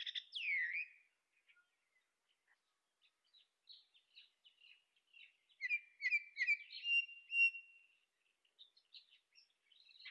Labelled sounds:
Chinese Blackbird (Turdus mandarinus)
- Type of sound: song